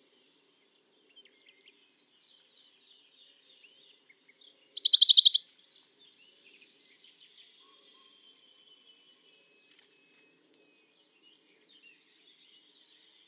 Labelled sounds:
Western Bonelli's Warbler (Phylloscopus bonelli)